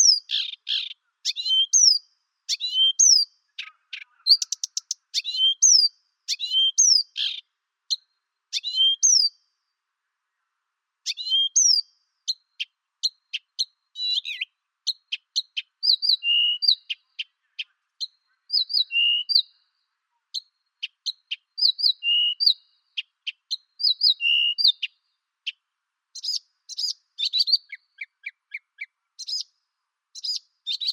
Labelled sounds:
Blyth's Reed Warbler (Acrocephalus dumetorum)
- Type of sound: song